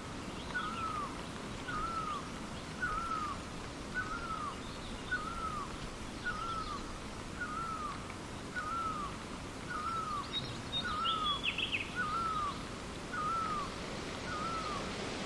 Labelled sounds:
Great Barbet (Psilopogon virens)